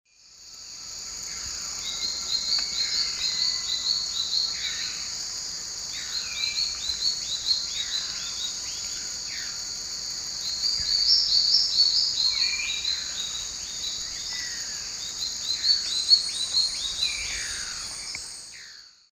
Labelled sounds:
Spot-backed Antbird (Hylophylax naevius)
- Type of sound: duet
- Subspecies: theresae
- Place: Sucumbíos: 'La Selva Jungle Lodge', n bank Río Napo, Ecuador
- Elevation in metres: 220